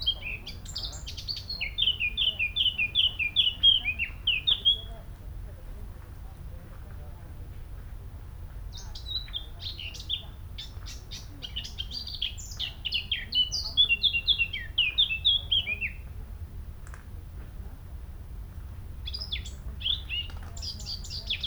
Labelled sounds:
Eurasian Blackcap (Sylvia atricapilla)
- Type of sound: song